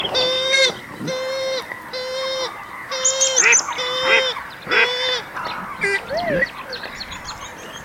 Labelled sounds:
Western Swamphen (Porphyrio porphyrio)
- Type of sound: alarm call
- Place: Vauvert, Gard, Occitanie, France
- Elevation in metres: 0
- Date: 2017-03-11 06:30